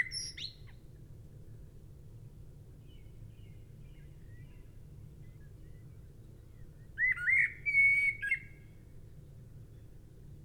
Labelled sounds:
Common Blackbird (Turdus merula)
- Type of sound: song